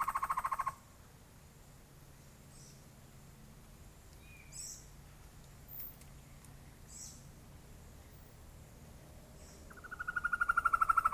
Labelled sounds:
Masked Antpitta (Hylopezus auricularis)
- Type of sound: song